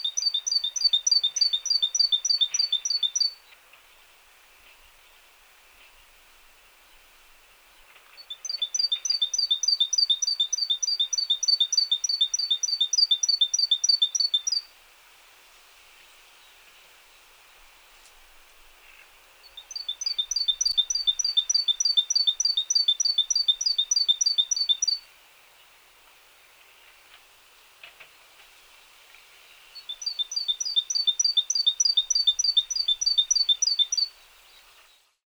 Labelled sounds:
Great Tit (Parus major)
- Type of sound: song